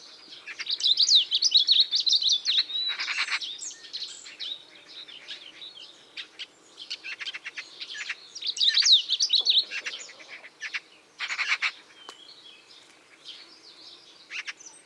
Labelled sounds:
Long-tailed Rosefinch (Carpodacus sibiricus)
- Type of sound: song
- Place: Ivolginsky District, Buryatiya Republits, Russian Federation
- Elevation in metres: 500
- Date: 2019-06-24 06:00